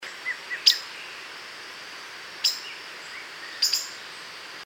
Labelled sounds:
Rufous-breasted Leaftosser (Sclerurus scansor)
- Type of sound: call
- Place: Serra do Mar State Park. Picinguaba, Brazil
- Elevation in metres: 10
- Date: 2003-11-11 09:22
- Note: lowland humid forest